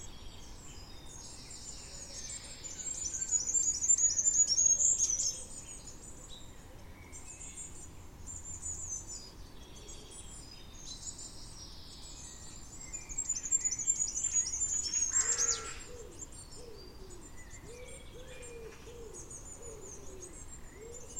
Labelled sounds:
Goldcrest (Regulus regulus)
- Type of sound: song
- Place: Bangor, North Down, Northern Ireland, United Kingdom
- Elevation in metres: 40
- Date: 2014-06-01 07:00
- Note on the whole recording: Song from a Goldcrest on breeding territory (mixed forest). Calls - as opposed to song - can be heard faintly at 0:33. In the background: Blackbird, Chaffinch, Woodpigeon, Magpie, Hooded Crow